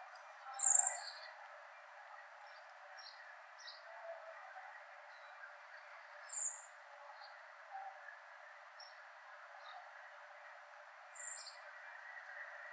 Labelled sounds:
Common Blackbird (Turdus merula)